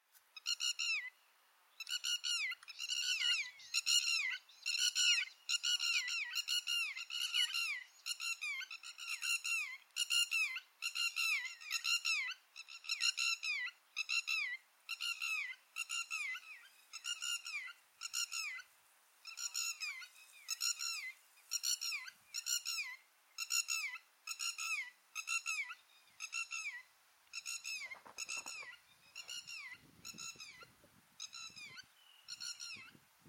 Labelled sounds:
Red-wattled Lapwing (Vanellus indicus)
- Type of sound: call
- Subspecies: atronuchalis
- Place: Bang Phra reservoir, Chon Buri, Thailand
- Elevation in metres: 30
- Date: 2016-05-22 12:30
- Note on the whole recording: Two birds (pair?) calling